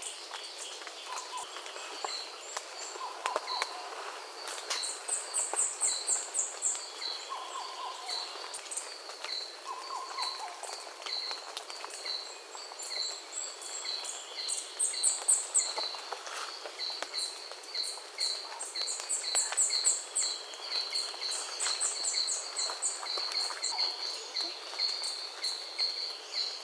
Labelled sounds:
Grey-crowned Tetraka (Xanthomixis cinereiceps)